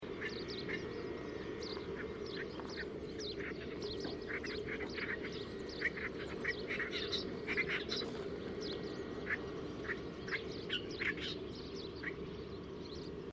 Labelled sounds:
Clamorous Reed Warbler (Acrocephalus stentoreus)
- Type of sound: song
- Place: Dubai, United Arab Emirates
- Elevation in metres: 70
- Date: 2022-01-29 11:00